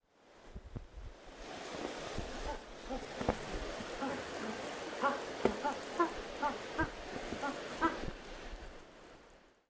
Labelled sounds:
Crested Ibis (Nipponia nippon)
- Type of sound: call
- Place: Xinyang Shi, Henan Sheng, China
- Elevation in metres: 100
- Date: 2017-02-17 16:00
- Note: First generation project birds (both ringed). Volume increased, noise reduced